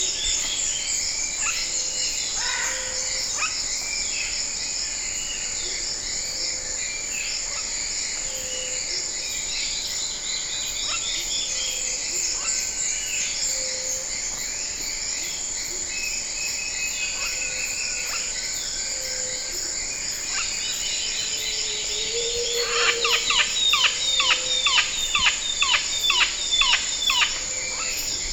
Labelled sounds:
Red-fan Parrot (Deroptyus accipitrinus)
- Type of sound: song